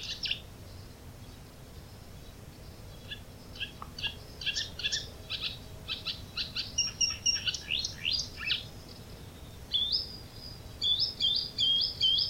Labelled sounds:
Marsh Warbler (Acrocephalus palustris)
- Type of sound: song